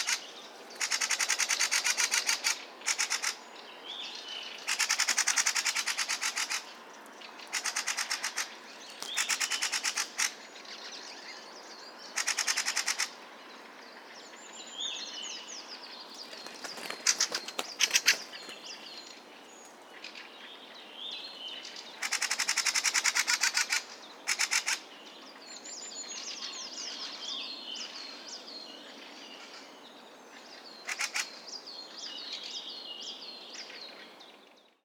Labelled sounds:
Fieldfare (Turdus pilaris)